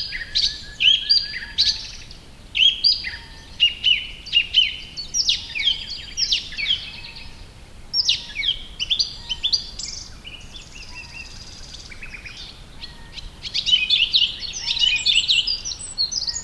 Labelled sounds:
Song Thrush (Turdus philomelos)
- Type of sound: song